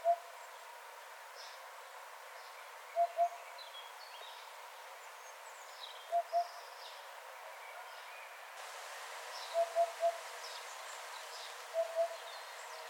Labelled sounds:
Eurasian Hoopoe (Upupa epops)
- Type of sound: song